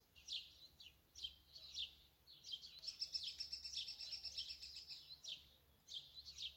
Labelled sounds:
Lesser Spotted Woodpecker (Dryobates minor)
- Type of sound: call
- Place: San Giovanni in Fiore (near Germano), Province of Cosenza, Calabria, Italy
- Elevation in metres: 1200
- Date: 2022-05-01 16:50